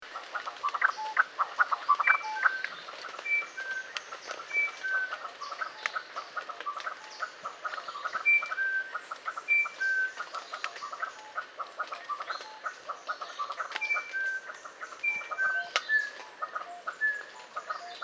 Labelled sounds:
Song Wren (Cyphorhinus phaeocephalus)
- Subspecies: lawrencii